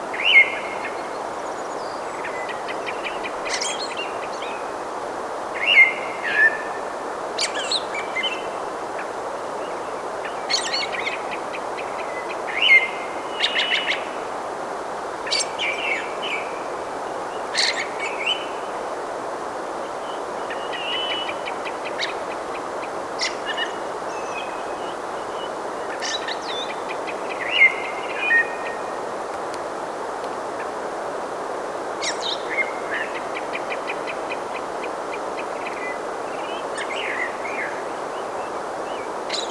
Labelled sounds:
Dusky Thrush (Turdus eunomus)
- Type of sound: song
- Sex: male
- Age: adult
- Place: Momskiy Natsional'nyy Ulus, Sakha Republic, Russian Federation
- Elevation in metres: 750
- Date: 2021-06-23 23:00